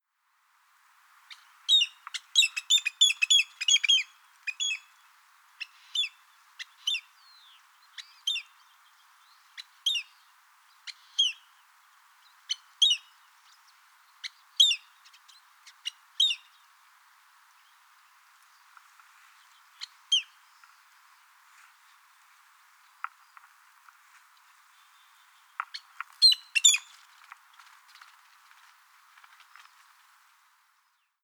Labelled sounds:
Chilean Flicker (Colaptes pitius)
- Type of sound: alarm call, flight call
- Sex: female, male
- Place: Corel, Talca, VII Región, Chile
- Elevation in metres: 550
- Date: 2016-08-20 17:00